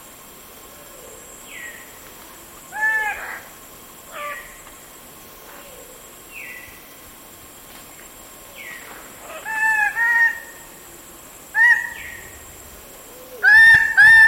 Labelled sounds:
Lesser Bird-of-paradise (Paradisaea minor)
- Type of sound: song
- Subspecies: minor
- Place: Tangguh, West Papua, Indonesia
- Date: 2002-03-24 15:55